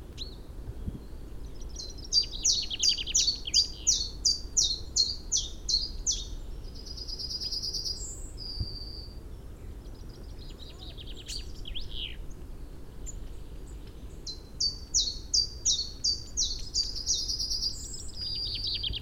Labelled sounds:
Common Chiffchaff (Phylloscopus collybita)
- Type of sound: song